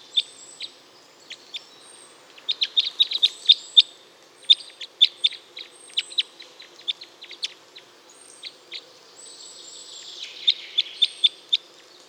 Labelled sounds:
Red Crossbill (Loxia curvirostra)